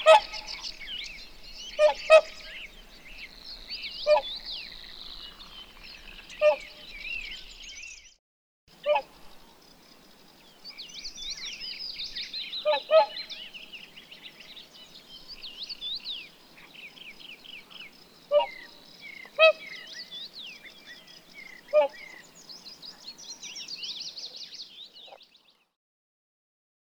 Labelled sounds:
Whooper Swan (Cygnus cygnus)
- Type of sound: alarm call